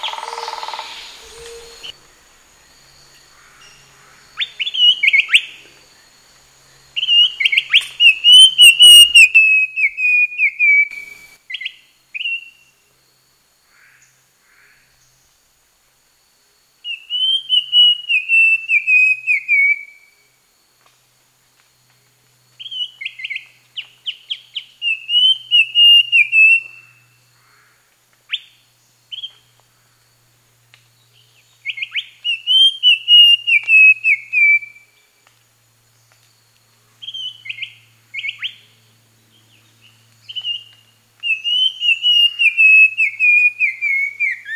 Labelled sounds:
Moustached Babbler (Malacopteron magnirostre)
- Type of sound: song